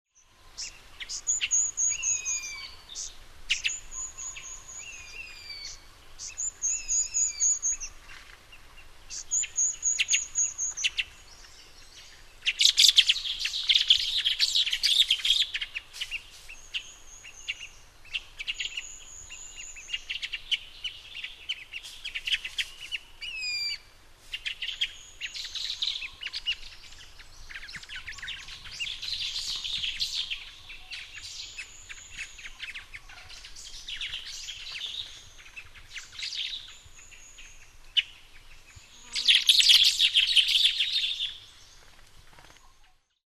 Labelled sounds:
Malagasy Bulbul (Hypsipetes madagascariensis)
- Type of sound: call
- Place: Andasibe-Mantadia National Park, Toamasina, Madagascar
- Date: 2012-10-26 11:00